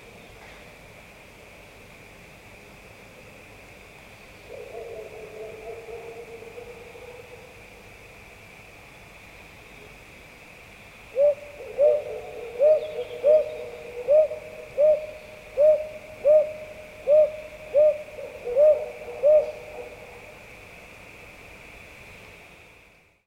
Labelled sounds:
Northern Boobook (Ninox japonica)
- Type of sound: song